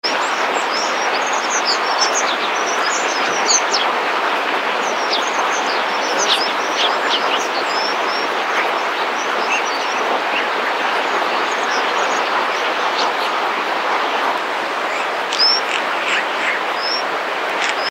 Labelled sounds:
Brown Dipper (Cinclus pallasii)
- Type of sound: call, song
- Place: Mo Chuu, Phunaka, Bhutan
- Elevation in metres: 1200
- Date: 2012-11-07 09:00
- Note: I recorded this from above the river before walking the suspension bridge. A dipper was seen here below me on a rock in the river. The Myna comes in at the end and the long 'weep' notes in the back ground are from the Dipper as it flies off up the river. This was heavily filtered trying to get out the river sound